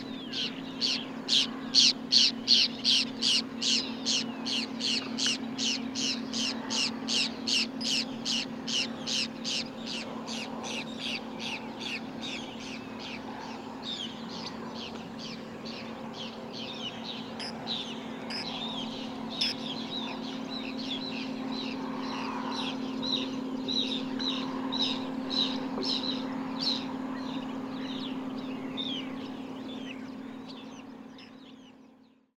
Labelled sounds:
Whiskered Tern (Chlidonias hybrida)
- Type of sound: call